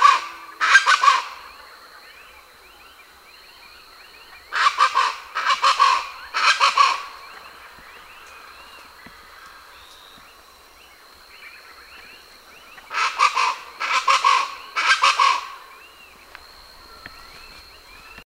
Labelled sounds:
Plain Chachalaca (Ortalis vetula)
- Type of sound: call